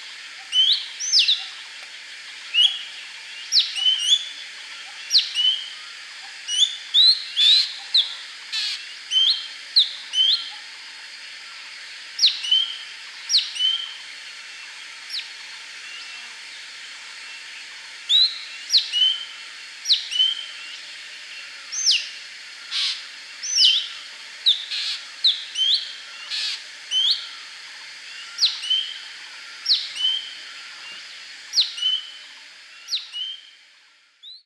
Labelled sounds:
Ashy Drongo (Dicrurus leucophaeus)